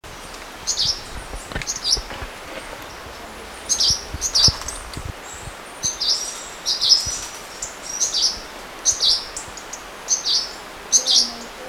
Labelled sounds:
Three-striped Warbler (Basileuterus tristriatus)
- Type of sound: call
- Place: Reserva Natural La Riviera, Palestina, Huila, Colombia
- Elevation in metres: 2100
- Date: 2015-12-25